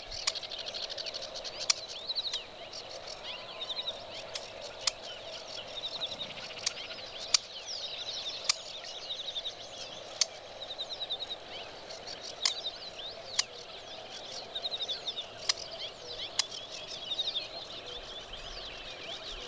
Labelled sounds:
Aquatic Warbler (Acrocephalus paludicola)
- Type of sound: call